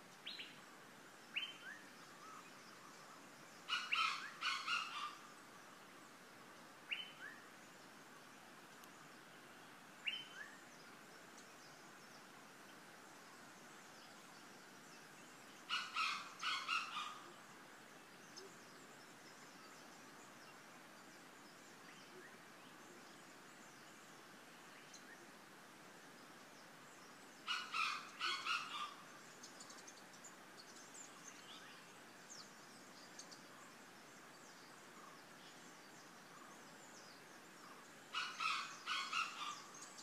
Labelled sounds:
Grey Junglefowl (Gallus sonneratii)
- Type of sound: call